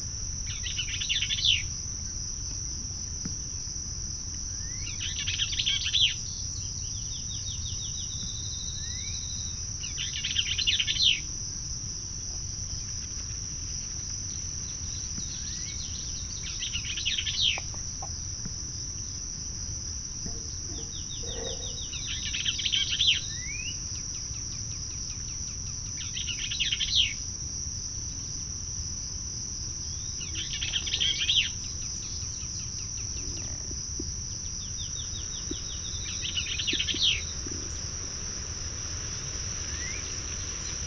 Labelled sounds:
Bell's Vireo (Vireo bellii)
- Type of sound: song